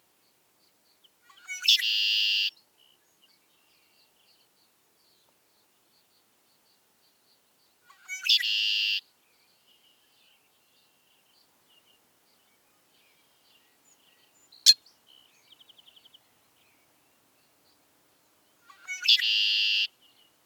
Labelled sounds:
Red-winged Blackbird (Agelaius phoeniceus)
- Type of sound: call, song
- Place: Case Farm, Gates Mills, Ohio, United States
- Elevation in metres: 332
- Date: 2012-04-13 07:34